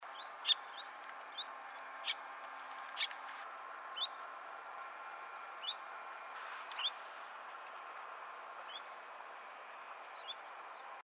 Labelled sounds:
Little Tern (Sternula albifrons)
- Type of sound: flight call
- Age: adult, juvenile
- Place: playa del espigon, Huelva, Andalucía, Spain
- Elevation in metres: 0
- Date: 2023-07-11 10:00